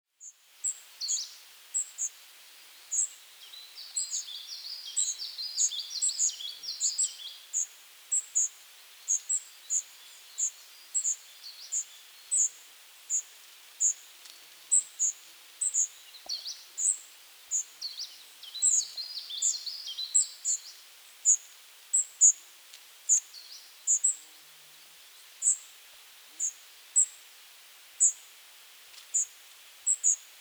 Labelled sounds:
Black-throated Accentor (Prunella atrogularis)
- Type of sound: begging call
- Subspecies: huttoni
- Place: Ridder, Ivanovskiy Mountains, Kazakhstan
- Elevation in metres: 1300
- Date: 2013-06-29 05:00